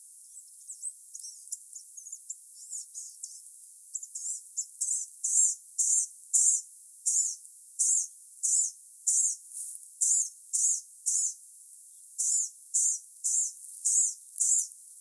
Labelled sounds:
Blue-grey Gnatcatcher (Polioptila caerulea)
- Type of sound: alarm call, song
- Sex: male
- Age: adult
- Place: Pahrump, Nye County, Nevada, United States
- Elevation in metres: 1800
- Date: 2023-06-03 05:14